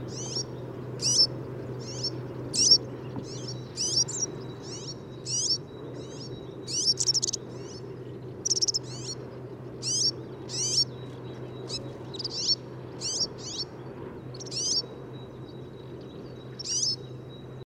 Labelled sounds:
European Serin (Serinus serinus)